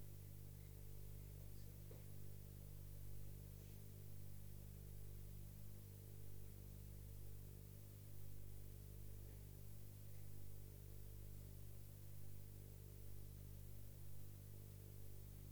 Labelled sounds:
Cyprian Plump Bush-cricket (Isophya mavromoustakisi)
- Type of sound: calling song